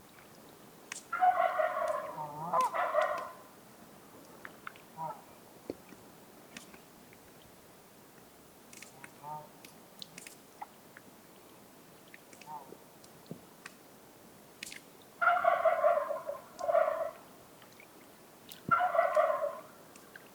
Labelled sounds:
Wild Turkey (Meleagris gallopavo)
- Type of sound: call
- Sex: male
- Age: adult
- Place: Conners Lake, Okanogan County, Washington, United States
- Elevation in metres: 460
- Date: 2021-03-30 20:08
- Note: 1 Tom, maybe 2 calling regularly, unseen, in grassy, Ponderosa habitat